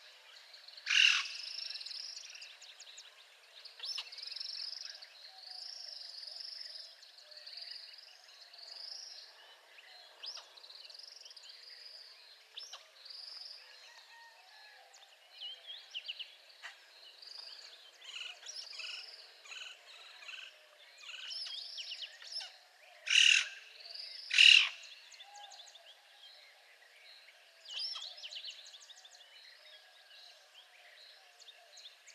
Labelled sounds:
Black-throated Magpie-Jay (Calocitta colliei)
- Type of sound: call